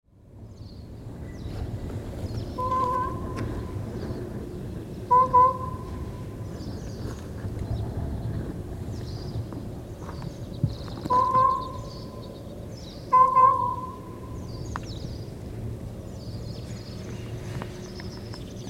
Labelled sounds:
Northern Raven (Corvus corax)
- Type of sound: call, song
- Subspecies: kamtschaticus
- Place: Beringovsky Coast, Anadyrsky District, Chukotskiy, Russian Federation
- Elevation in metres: 20
- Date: 2019-06-30 09:30
- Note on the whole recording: A male is enjoying the good echoes between the abandoned apartment-blocks in Beringovsky. The pair have their nest in a window gap on 4th floor. Windy conditions